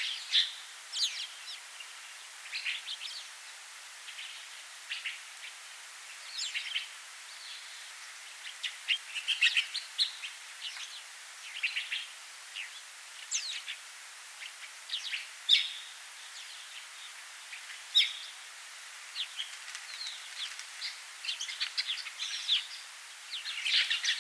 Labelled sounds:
Grey-crowned Rosy Finch (Leucosticte tephrocotis)
- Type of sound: call